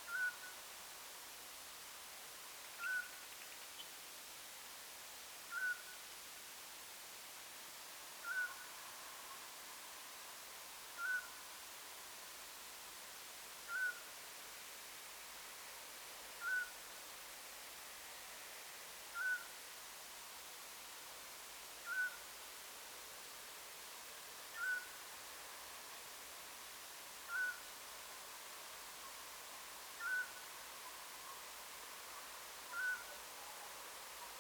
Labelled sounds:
Eurasian Scops Owl (Otus scops)
- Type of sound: song